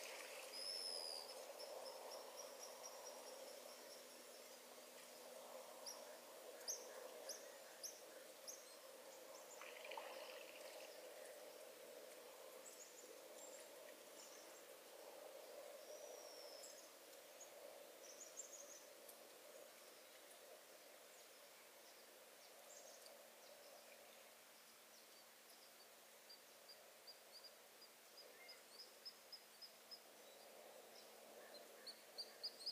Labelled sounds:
Pigeon Guillemot (Cepphus columba)